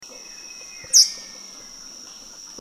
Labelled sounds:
American Pygmy Kingfisher (Chloroceryle aenea)
- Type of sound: canto
- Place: Reserva do Seu Luis, Couto Magalhaes-TO, Tocantins, Brazil
- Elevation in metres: 170
- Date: 2016-03-08 07:35
- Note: remarks:1 indivíduo; habitat:Transição (amaz./cerr.) - Mata Ciliar; recorder:Sony PCM-M10; microphone:Sennheiser ME-066; volume setting:6.; weather:Nublado